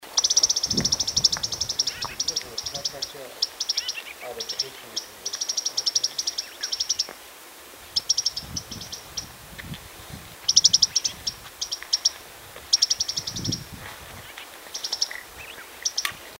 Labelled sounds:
Rufous-breasted Accentor (Prunella strophiata)
- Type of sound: call
- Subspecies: strophiata
- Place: Chele La, Haa, Bhutan
- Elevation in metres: 3800
- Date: 2012-11-04 09:30
- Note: Unseen bird or birds moving below the slope where we were looking at the Grosbeaks in open fir forest